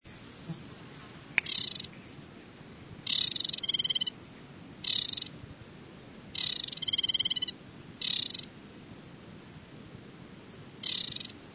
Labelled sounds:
Aquatic Warbler (Acrocephalus paludicola)
- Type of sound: song
- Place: Budy, Poland
- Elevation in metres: 105
- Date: 1988-06-28
- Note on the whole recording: Individual 4. Ref. tape A 329-375